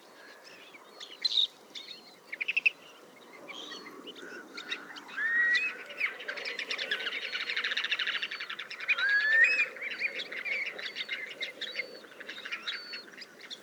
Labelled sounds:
Ruddy Turnstone (Arenaria interpres)
- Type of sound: flight call
- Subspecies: interpres
- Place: Goulven, Finistère, Bretagne, France
- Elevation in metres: 0
- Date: 2013-08-09